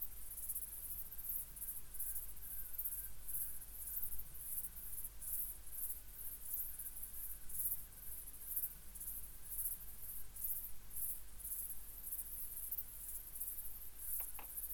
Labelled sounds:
Common Scoter (Melanitta nigra)
- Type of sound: nocturnal flight call
- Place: Gotland, Gotlands län, Sweden
- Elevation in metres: 40
- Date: 2022-08-01 00:00